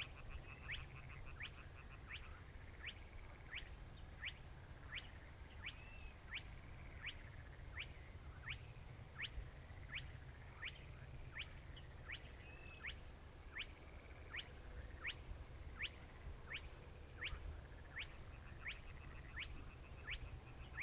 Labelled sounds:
Spotted Crake (Porzana porzana)
- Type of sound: song